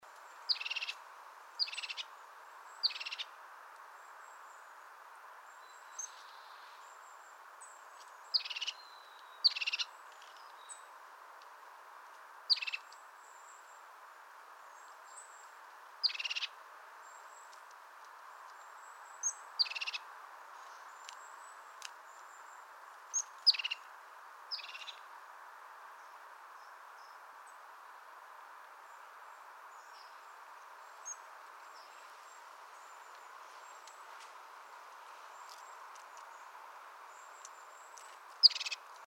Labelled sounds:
European Crested Tit (Lophophanes cristatus)
- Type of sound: call
- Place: Serra de Castelltallat, Catalonia, Spain
- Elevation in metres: 750
- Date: 2018-11-11 09:30